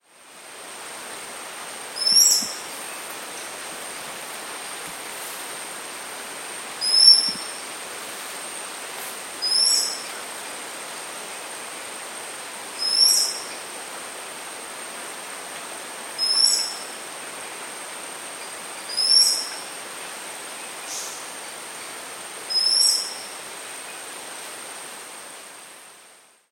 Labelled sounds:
Black-faced Hawk (Leucopternis melanops)
- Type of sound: call
- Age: juvenile
- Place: Roura, Beauséjour, French Guiana
- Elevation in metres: 110
- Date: 2019-09-22 16:30